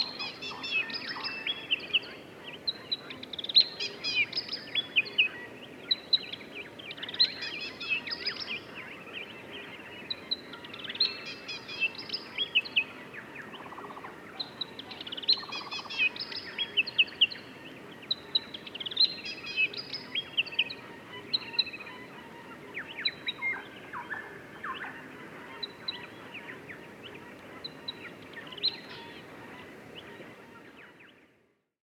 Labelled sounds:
Striated Fieldwren (Calamanthus fuliginosus)
- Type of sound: song